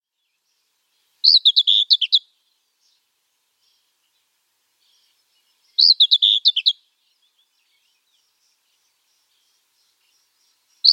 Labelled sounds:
Common Whitethroat (Curruca communis)
- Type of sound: song
- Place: Håa, Levanger, Nord-Trøndelag, Norway
- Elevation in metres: 10
- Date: 2018-05-28 12:00